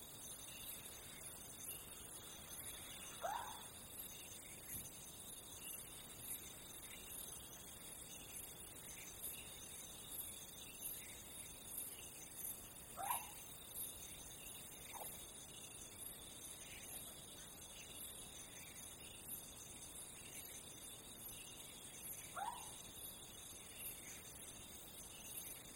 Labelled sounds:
Sunda Scops Owl (Otus lempiji)